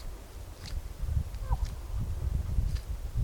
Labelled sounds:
Northern Raven (Corvus corax)
- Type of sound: flight call
- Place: Scorpion Canyon, Santa Cruz Island, CA, United States
- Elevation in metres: 100
- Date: 2016-02-22 14:40
- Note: Single call note from high overhead above ridge line. Recording amplified 10x